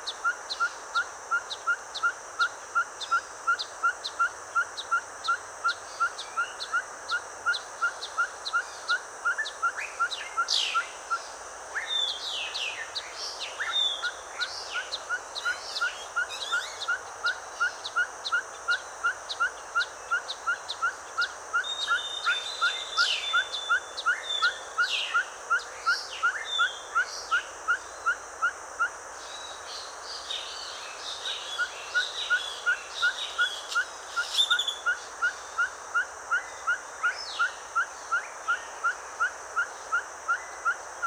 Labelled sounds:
Ferruginous Pygmy Owl (Glaucidium brasilianum)
- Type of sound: song